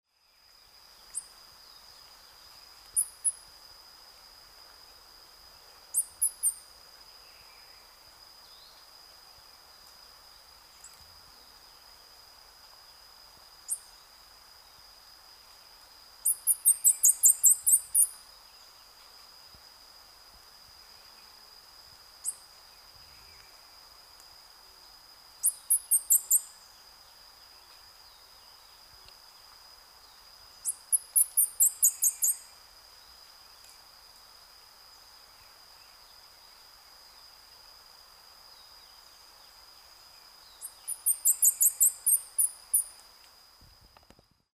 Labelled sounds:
Grey-headed Tanager (Eucometis penicillata)
- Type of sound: call, song
- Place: Caiapônia, Caiapônia, Goiás, Brazil
- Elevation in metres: 550
- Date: 2015-01-29 08:00